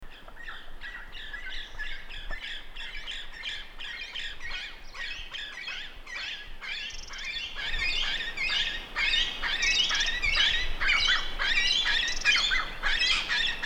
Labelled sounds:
Verreaux's Monal-Partridge (Tetraophasis obscurus)
- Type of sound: song
- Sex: female, male
- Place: below Mengbi Pass, Maerkang-Balangshan highway, Sichuan, China
- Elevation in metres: 3500
- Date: 2012-06-01 08:40
- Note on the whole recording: Duet involving a pair